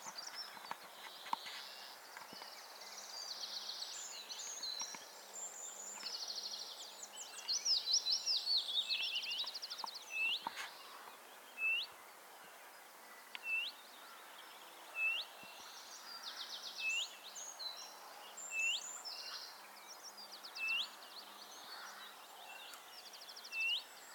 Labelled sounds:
Willow Warbler (Phylloscopus trochilus)
- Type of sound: call, song
- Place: Drishane More, County Cork, Ireland
- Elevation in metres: 200
- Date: 2018-06-05 12:25
- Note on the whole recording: Calls from at least two birds at close range. High pass filter applied below 2kHz